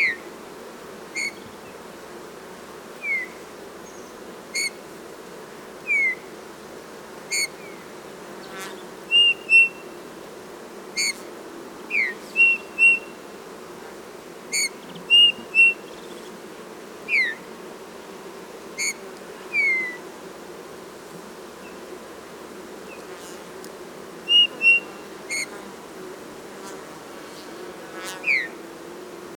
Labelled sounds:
Eurasian Bullfinch (Pyrrhula pyrrhula)
- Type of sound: song